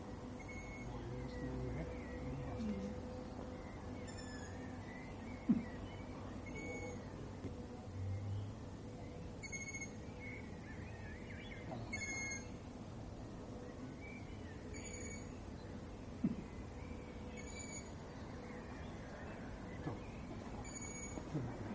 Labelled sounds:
Long-eared Owl (Asio otus)
- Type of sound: begging call, call, hatchling or nestling
- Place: Region Hannover (near Uetze), Niedersachsen, Germany
- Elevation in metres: 60
- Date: 2021-06-27 21:55